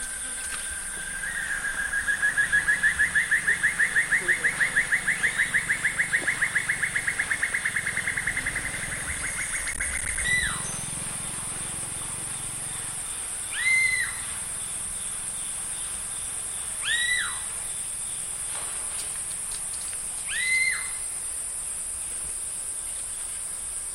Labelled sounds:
Banded Broadbill (Eurylaimus javanicus)
- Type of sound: call, song
- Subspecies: javanicus
- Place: Gunung Halimun NP, West Java, Indonesia
- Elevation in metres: 1300
- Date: 2014-09-28 08:30